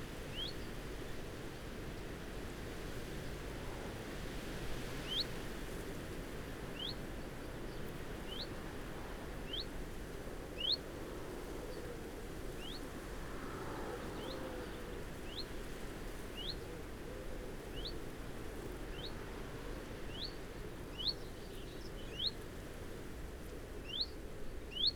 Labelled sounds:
Willow Warbler (Phylloscopus trochilus)